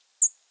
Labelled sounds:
American Tree Sparrow (Spizelloides arborea)
- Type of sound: flight call
- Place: Walden Ponds, Boulder County, Colorado, United States
- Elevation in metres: 1600
- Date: 2016-12-11 15:34
- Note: This is a single flight call from XC345976. It is the fourth flight call in the sequence